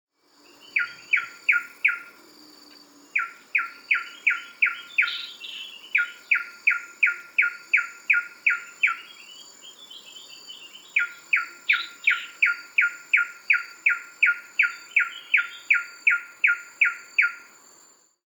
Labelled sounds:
Pin-striped Tit-Babbler (Mixornis gularis)
- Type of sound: song
- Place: River trail. Taman Negara, Pahang, Malaysia
- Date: 2014-05-31 17:00